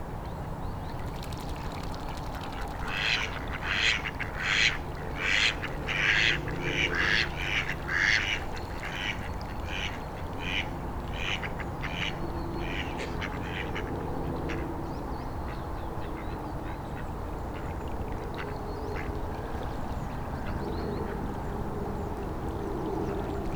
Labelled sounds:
Mallard (Anas platyrhynchos)
- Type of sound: call
- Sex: female, male
- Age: adult
- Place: Gemeinde Meiningen (near Meiningen), Feldkirch District, Vorarlberg, Austria
- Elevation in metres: 420
- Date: 2021-10-14 10:00